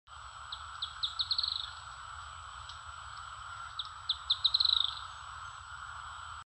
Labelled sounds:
Firewood-gatherer (Anumbius annumbi)
- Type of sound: song
- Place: near Arroio Santa Bárbara - Pelotas, Rio Grande do Sul, Brazil
- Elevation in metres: 12
- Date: 2007-06-17 09:30